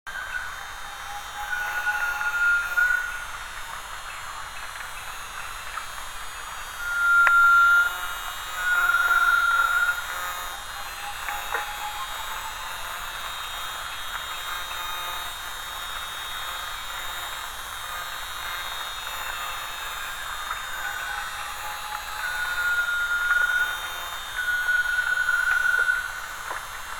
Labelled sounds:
Great Tinamou (Tinamus major)
- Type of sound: song
- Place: Rio Grande area, Bolivar, Venezuela
- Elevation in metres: 100
- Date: 1994-04-17
- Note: ID certainty 80%. (Archiv. tape 7 side B track 41 seq. A)